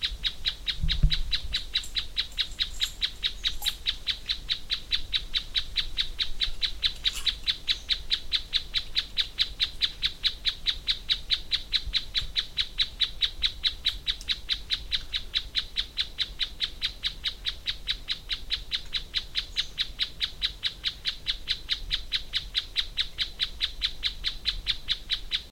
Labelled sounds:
Mouse-colored Tapaculo (Scytalopus speluncae)
- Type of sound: song